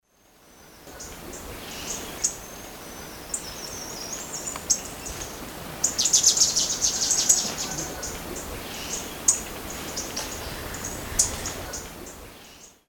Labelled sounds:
Three-banded Warbler (Basileuterus trifasciatus)
- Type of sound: call
- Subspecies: nitidior
- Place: Loja: Sozoranga area, Ecuador
- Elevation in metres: 1700
- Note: Moore et al. 2013: Bird Sounds of Ecuador DVD Agitated calls from a group after playback of Pygmy-Owl